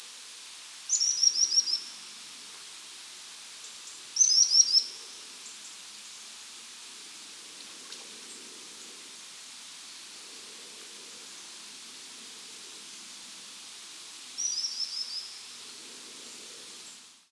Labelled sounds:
Common Sandpiper (Actitis hypoleucos)
- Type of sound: call
- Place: Fußgängerbrücke am alten Hafen (near Eggenstein-Leopoldshafen), Karlsruhe, Baden-Württemberg, Germany
- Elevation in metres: 100
- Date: 2018-10-03 19:00